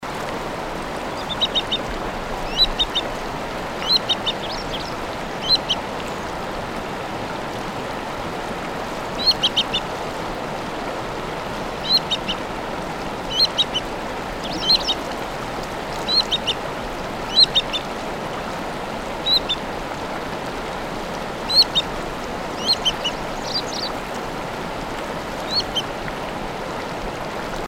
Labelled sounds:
Ibisbill (Ibidorhyncha struthersii)
- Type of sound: call
- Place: Qinghai; Yushu, China
- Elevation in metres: 3700
- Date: 2017-07-07 10:00
- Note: Call of adult nearby juvenile bird. White Wagtail male is ssp alboides